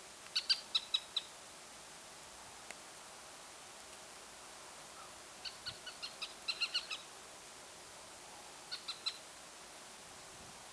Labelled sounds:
Little Owl (Athene noctua)
- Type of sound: alarm call, call
- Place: Villepreux, Yvelines, Île-de-France, France
- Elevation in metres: 80
- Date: 2020-03-20 05:00